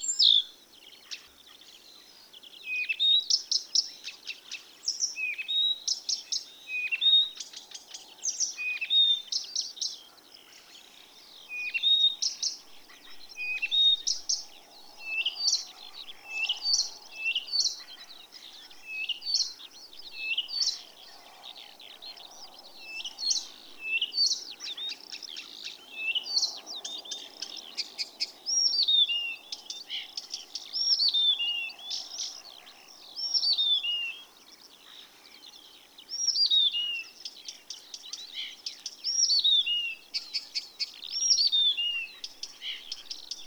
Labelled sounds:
Blyth's Reed Warbler (Acrocephalus dumetorum)